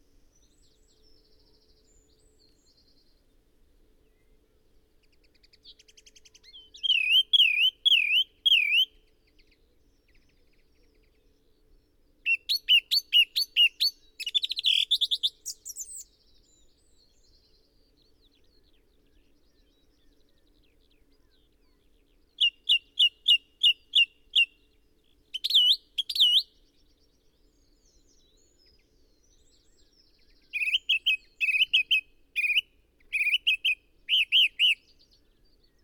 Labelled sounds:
Song Thrush (Turdus philomelos)
- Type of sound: song